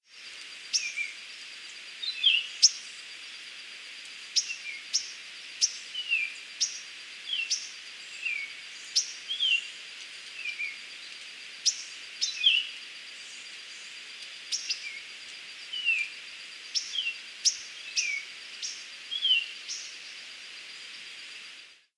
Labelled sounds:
Silver-beaked Tanager (Ramphocelus carbo)
- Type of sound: call
- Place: Lower Satipo road, Junín, Peru
- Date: 2008-08-05 07:00
- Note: ID certainty 100%. (Archiv. tape 537 side A track 72 seq. A)